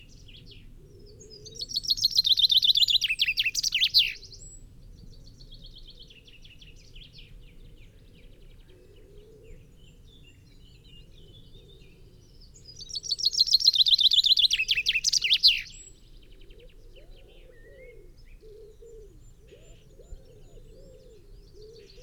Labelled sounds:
Common Chaffinch (Fringilla coelebs)
- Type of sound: song
- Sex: male
- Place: Ryedale District (near Helperthorpe), North Yorkshire, England, United Kingdom
- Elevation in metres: 80
- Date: 2013-07-07 07:06